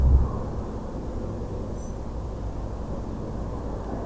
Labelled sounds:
Spotted Flycatcher (Muscicapa striata)
- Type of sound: flight call, nocturnal flight call
- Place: Great Britain (near Winchester), Hampshire, England, United Kingdom
- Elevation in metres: 40
- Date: 2020-05-07 23:59